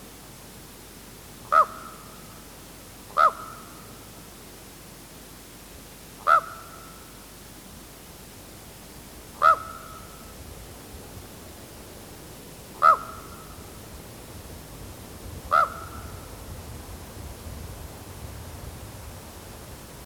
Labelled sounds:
Northern Raven (Corvus corax)
- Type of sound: call